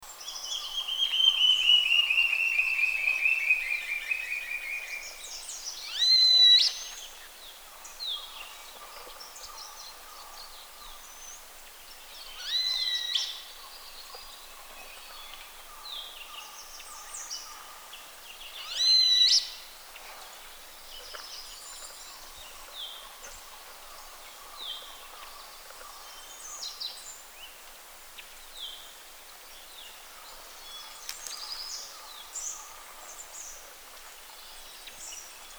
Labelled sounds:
Strong-billed Woodcreeper (Xiphocolaptes promeropirhynchus)
- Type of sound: call, song
- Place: Cerro San Felipe, Oaxaca, Mexico
- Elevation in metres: 2900
- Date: 2015-03-31 06:34
- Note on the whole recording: In pine forest